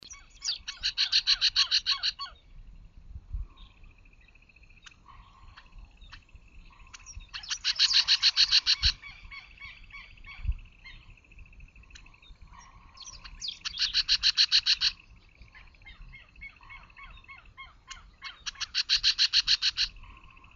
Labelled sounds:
Lesser Grass Finch (Emberizoides ypiranganus)
- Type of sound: song
- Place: Fazenda Casa do Morro, Jaquirana, Rio Grande do Sul, Brazil
- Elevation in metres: 1000